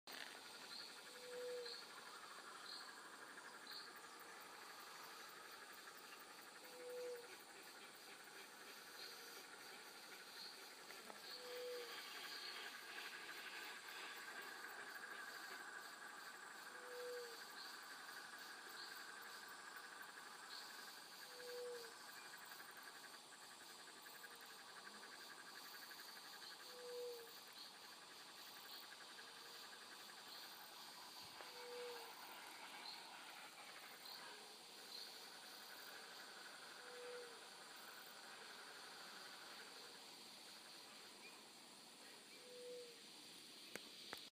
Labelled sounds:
Greater Ani (Crotophaga major)
- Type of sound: call
- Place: Cercado, Beni, Bolivia
- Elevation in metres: 150
- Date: 2015-11-25 16:00
- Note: This is a flock vocalizing in unison